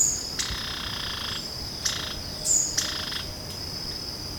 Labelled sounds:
Rufous-capped Spinetail (Synallaxis ruficapilla)
- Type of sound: call
- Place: PP Urugua-i, Misiones, Argentina
- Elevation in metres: 320
- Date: 2019-04-04 09:30